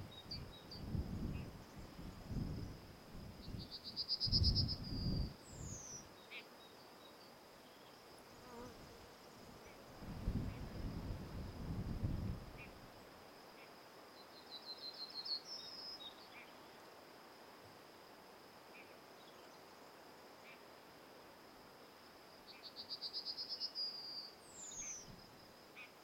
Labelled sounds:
Yellowhammer (Emberiza citrinella)
- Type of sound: song